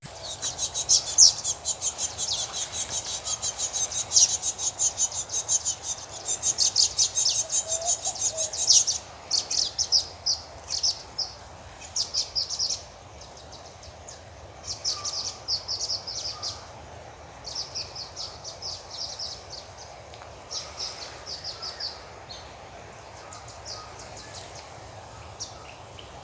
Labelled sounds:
Red-headed Myzomela (Myzomela erythrocephala)
- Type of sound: call
- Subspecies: erythrocephala
- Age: adult
- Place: Lee Point, Darwin Municipality, Northern Territory, Australia
- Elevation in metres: 10
- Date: 2021-07-07 09:01
- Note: calls made in aggression between at least 3 birds, maybe 4 were involved in the altercation